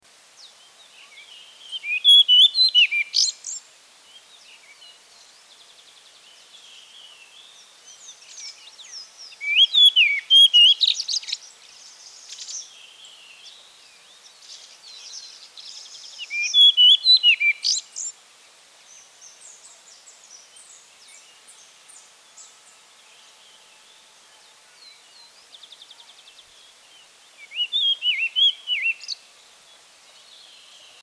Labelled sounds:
Chiguanco Thrush (Turdus chiguanco)
- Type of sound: song
- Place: Middle Cerro Tunari, Cochabamba dept., Bolivia
- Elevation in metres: 3400
- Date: 2000-02-05 09:00